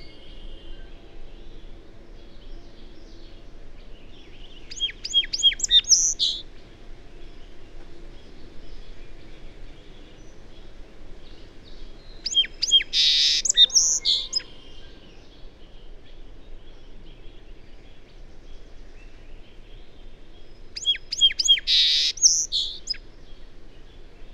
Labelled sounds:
Song Sparrow (Melospiza melodia)
- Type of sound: song